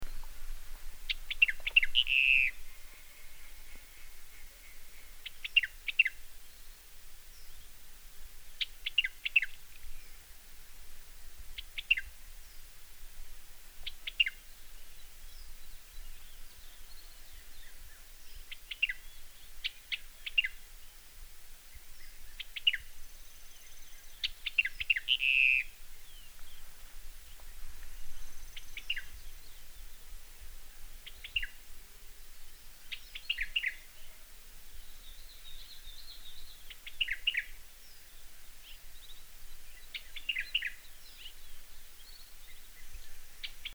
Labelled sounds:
African Yellow Warbler (Iduna natalensis)
- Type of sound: song
- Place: Sphinx, above Monk's Cowl, Drakensberg, KwaZulu-Natal, South Africa
- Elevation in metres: 1700
- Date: 2015-11-23 09:00
- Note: Bird singing from dense scrub (bushes, ferns, tall grass, small trees) along a small drainage line on a mountain slope. A few seconds in a falcon can be heard from the cliffs above: suspect this is a Lanner, but could also be a Peregrine